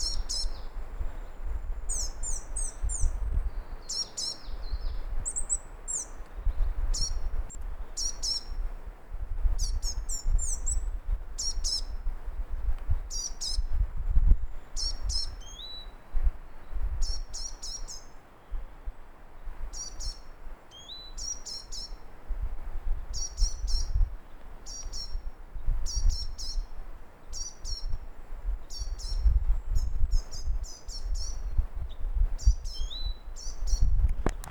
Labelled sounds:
Coal Tit (Periparus ater)
- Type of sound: alarm call, call
- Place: Gmina Ujsoły, żywiecki, śląskie, Poland
- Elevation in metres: 7
- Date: 2016-05-07 15:00
- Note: reaction on pygmy owl stimulation